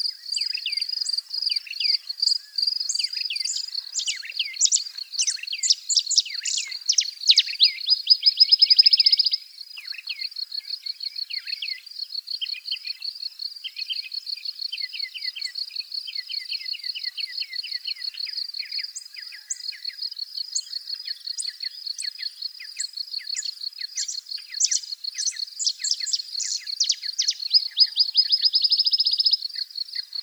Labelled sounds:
Botteri's Sparrow (Peucaea botterii)
- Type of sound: song
- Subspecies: arizonae
- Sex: male
- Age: adult
- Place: Bald Knob, Cochise County, Arizona, United States
- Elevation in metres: 1300
- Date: 2023-07-21 05:31
- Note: from an exposed perch on top of a 3 m mesquite next to a patch of tall tussock grass on BLM parcel